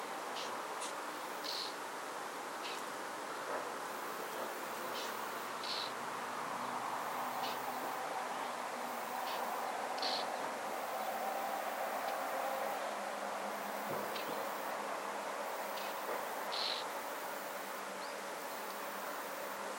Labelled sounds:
Marsh Warbler (Acrocephalus palustris)
- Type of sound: alarm call, begging call, call
- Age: adult, juvenile
- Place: Paspels, Feldkirch, Vorarlberg, Austria
- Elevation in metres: 440
- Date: 2021-07-27 08:30
- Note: 1 adult and 1 juvenile in tall herb vegetation, recording with my mobile phone